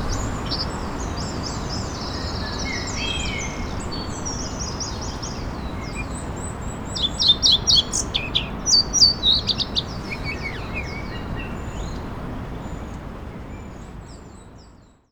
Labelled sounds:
European Pied Flycatcher (Ficedula hypoleuca)
- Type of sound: song